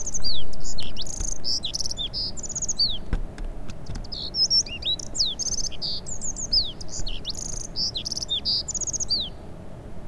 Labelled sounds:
Grass Wren (Cistothorus platensis)
- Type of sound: song
- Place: Muñamachay, La Paz, BO, Bolivia
- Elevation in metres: 3450
- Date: 2006-02-10 11:05
- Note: Habitat: Bunch grass slopes. Weather: Cold, overcast. Perch height: 1m. Distance to observer: 15m. Id-ed by: Sight. Sex of main vocalizer: M. Number vocalizing: 2